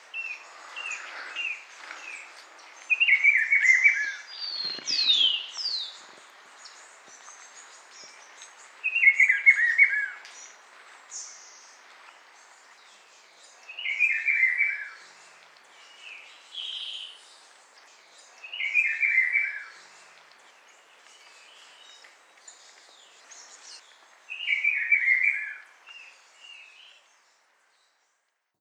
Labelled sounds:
Black-billed Peppershrike (Cyclarhis nigrirostris)
- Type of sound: song